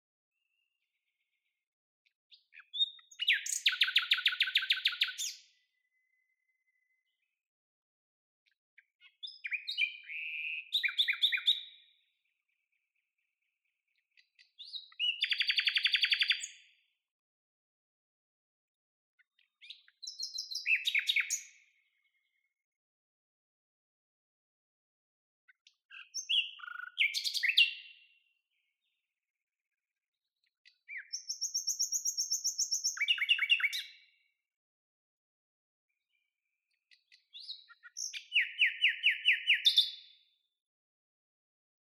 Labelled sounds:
Common Nightingale (Luscinia megarhynchos)
- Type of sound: song
- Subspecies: megarhynchos
- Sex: male
- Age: adult
- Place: Gmina Kostrzyn (near Trzek), Poznański, wielkopolskie, Poland
- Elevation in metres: 100
- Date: 2020-05-08 23:59